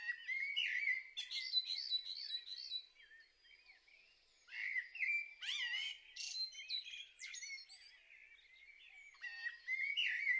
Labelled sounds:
Common Blackbird (Turdus merula)